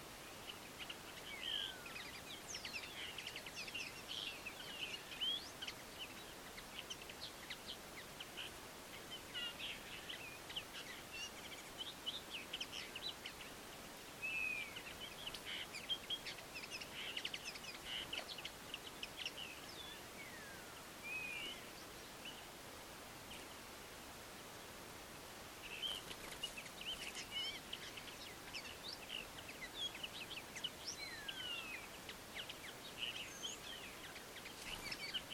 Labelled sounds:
Common Linnet (Linaria cannabina)